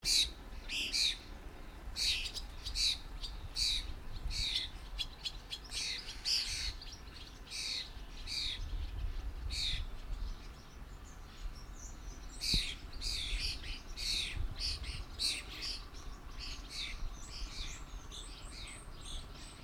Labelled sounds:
Common Starling (Sturnus vulgaris)
- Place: Eğirdir, Eğirdir, Isparta, Turkey
- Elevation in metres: 900
- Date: 2021-07-16 17:30
- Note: Juveniles and adults were hanging out in the area